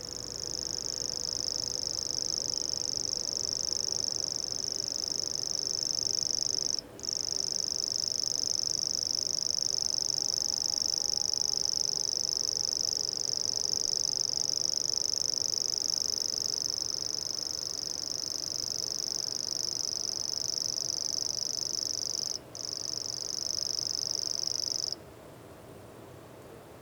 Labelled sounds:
Common Grasshopper Warbler (Locustella naevia)
- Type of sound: song